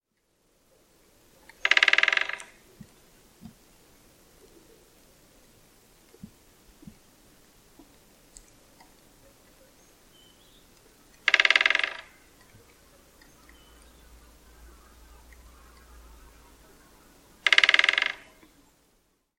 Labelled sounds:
Great Spotted Woodpecker (Dendrocopos major)
- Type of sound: call
- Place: Staupshaugen, Levanger, Nord-Trøndelag, Norway
- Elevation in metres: 20
- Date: 2017-04-13 10:00